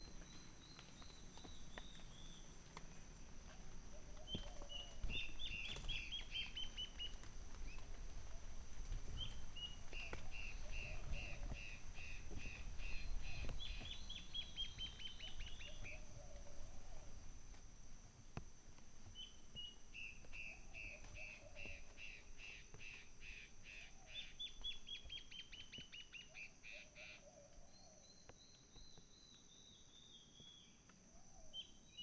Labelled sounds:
Yellow-browed Antbird (Hypocnemis hypoxantha)
- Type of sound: song
- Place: Brazil
- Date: 2009-04-06
- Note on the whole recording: track T1951